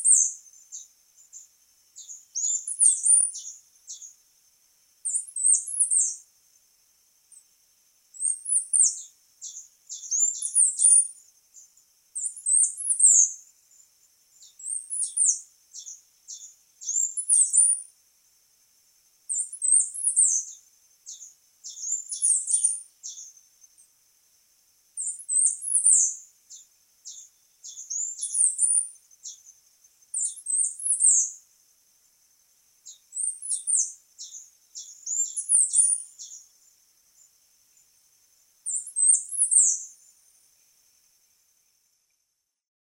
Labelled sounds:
White-browed Brushfinch (Arremon torquatus)
- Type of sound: song